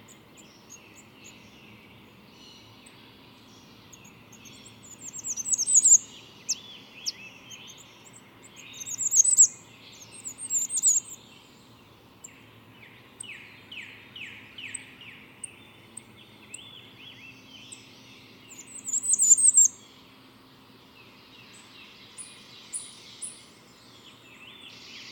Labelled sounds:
Bay-breasted Warbler (Setophaga castanea)
- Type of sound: song